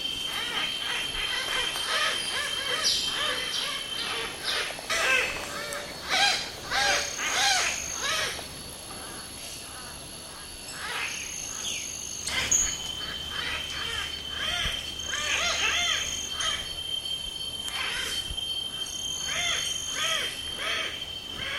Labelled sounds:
Guianan Cock-of-the-rock (Rupicola rupicola)
- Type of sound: call, song
- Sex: female
- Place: Guianan-Cock-of-the-Rock Lek Trail, Guyana
- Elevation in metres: 90
- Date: 2019-10-05 11:00
- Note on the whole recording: Female bird song at lek